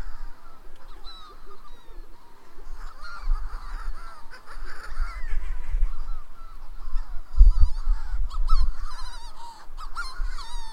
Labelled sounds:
Manx Shearwater (Puffinus puffinus)